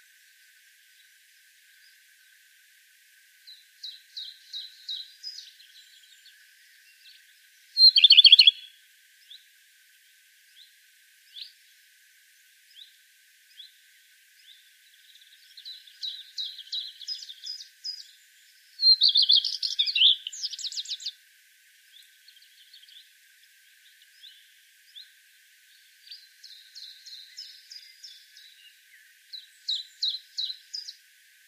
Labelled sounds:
Common Redstart (Phoenicurus phoenicurus)